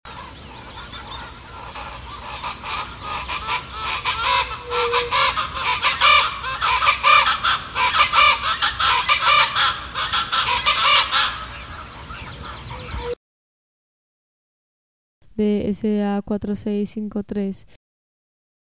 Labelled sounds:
Chestnut-winged Chachalaca (Ortalis garrula)
- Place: Sin descripcion del lugar de colecta-Córdoba, Colombia
- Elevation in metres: 120
- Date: 1996-08-16